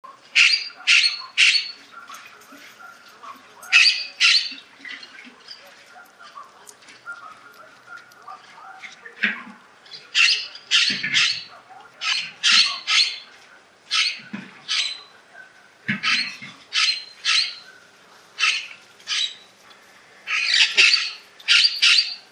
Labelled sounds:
Blue-headed Parrot (Pionus menstruus)
- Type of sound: flight call, song
- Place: Reserva do Setor Sítio de Recreio Caraíbas-Goiânia, Goiás, Brazil
- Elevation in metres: 750
- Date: 2017-07-13 17:12